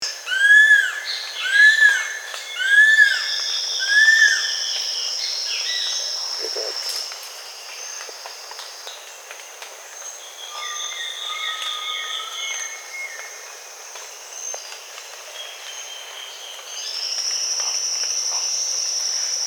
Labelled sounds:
Long-billed Woodcreeper (Nasica longirostris)
- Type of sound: song
- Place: Yasuní Research Station, Parque Nacional Yasuní, Orellana, Ecuador
- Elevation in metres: 280
- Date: 2008-01-08 08:00